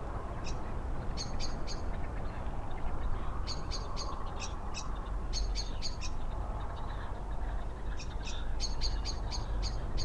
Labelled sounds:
Common Blackbird (Turdus merula)